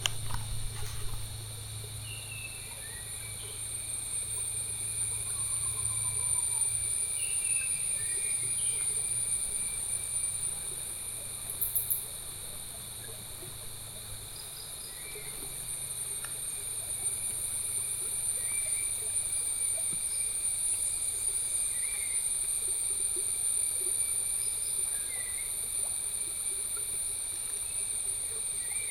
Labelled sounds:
Philippine Trogon (Harpactes ardens)
- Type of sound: call
- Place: Road Near Silago Leyte, Philippines
- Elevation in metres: 50
- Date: 2018-05-29 16:00